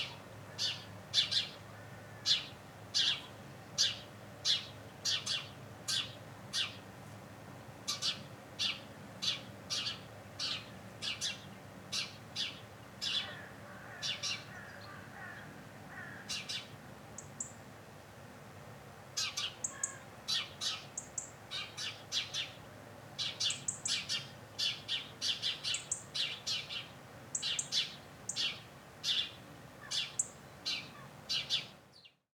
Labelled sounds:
House Sparrow (Passer domesticus)
- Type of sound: alarm call